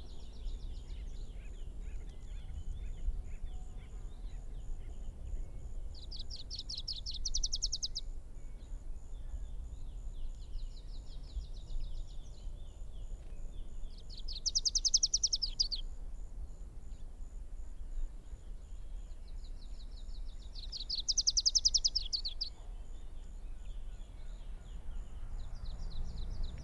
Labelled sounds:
Grace's Warbler (Setophaga graciae)
- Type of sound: song